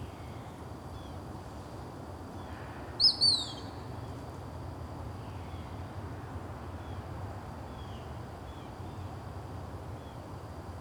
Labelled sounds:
Mississippi Kite (Ictinia mississippiensis)
- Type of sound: call